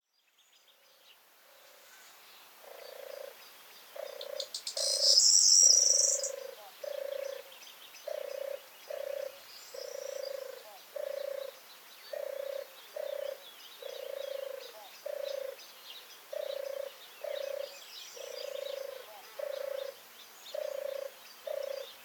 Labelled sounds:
European Turtle Dove (Streptopelia turtur)
- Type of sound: song
- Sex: male
- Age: adult
- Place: Valle del Guadiato (near Villaviciosa de Córdoba), Córdoba, Andalucía, Spain
- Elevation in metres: 320
- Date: 2022-05-26
- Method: in the hand